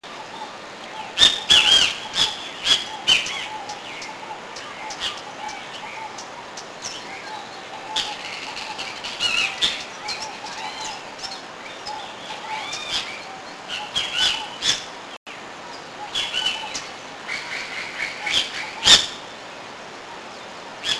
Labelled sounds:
Great Kiskadee (Pitangus sulphuratus)
- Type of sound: song
- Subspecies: trinitatis
- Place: Lecheria, Edo. Anzoategui, Venezuela
- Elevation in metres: 0
- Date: 2011-08-10